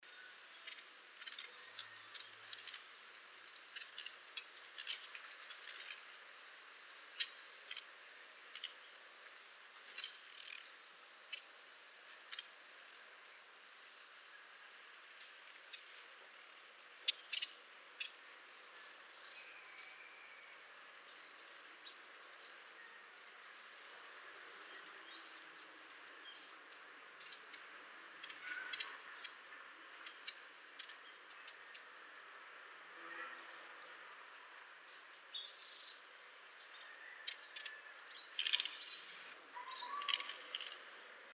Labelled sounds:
Broad-billed Hummingbird (Cynanthus latirostris)
- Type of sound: call
- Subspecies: magicus
- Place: Alamos, Sonora, Mexico
- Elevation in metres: 300
- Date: 2014-12-22 14:49
- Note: rough, raspy interaction calls between Broad-billed at feeders, e.g., after 0:38, and a couple of high notes as well, e.g., after 0:19